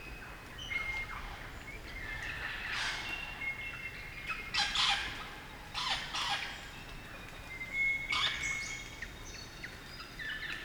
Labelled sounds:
Crimson Rosella (Platycercus elegans)